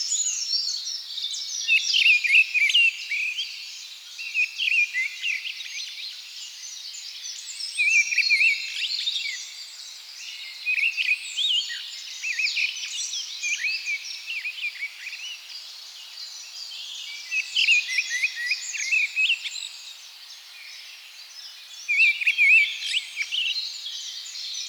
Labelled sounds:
Mistle Thrush (Turdus viscivorus)
- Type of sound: song